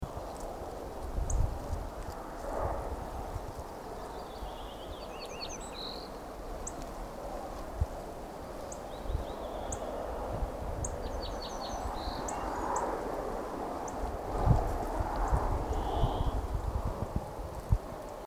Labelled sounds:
Little Bunting (Emberiza pusilla)
- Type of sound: call, song
- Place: Ivalo, Lapland, Finland
- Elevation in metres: 120
- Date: 2010-06-10 16:00